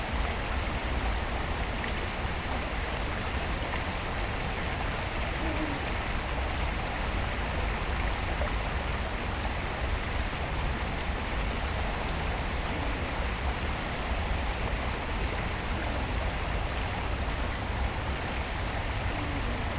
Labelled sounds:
Eurasian Eagle-Owl (Bubo bubo)
- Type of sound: song